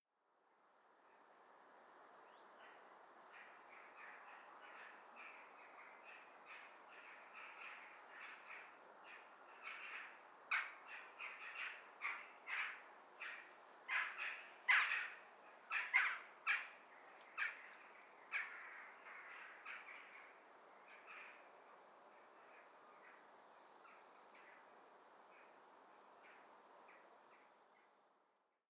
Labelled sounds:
Western Jackdaw (Coloeus monedula)
- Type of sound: flight call
- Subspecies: spermologus
- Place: Arnhem, Arnhem, Gelderland, Netherlands
- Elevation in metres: 40
- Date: 2016-09-26 07:27